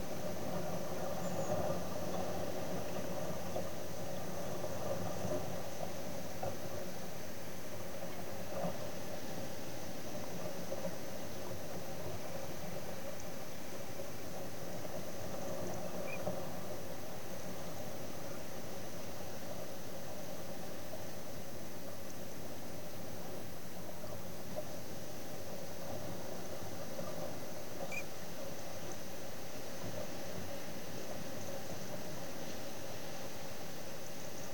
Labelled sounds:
Eurasian Teal (Anas crecca)
- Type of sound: nocturnal flight call